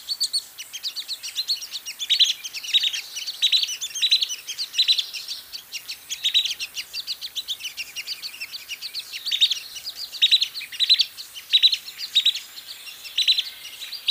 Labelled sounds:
Pygmy Nuthatch (Sitta pygmaea)